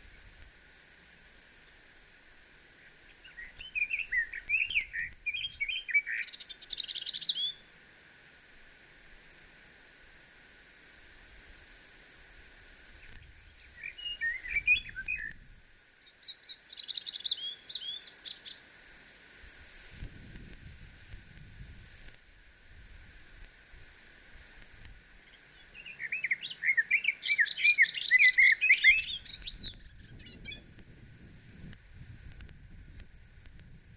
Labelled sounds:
Garden Warbler (Sylvia borin)
- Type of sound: song